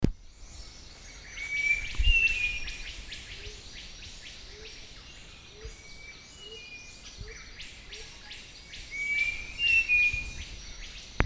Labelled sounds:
Ashy Robin (Heteromyias albispecularis)
- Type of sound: song
- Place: nr German Camp, Syoubri, Arfak Mountains, Indonesia
- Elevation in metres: 2000
- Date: 2018-10-18 07:00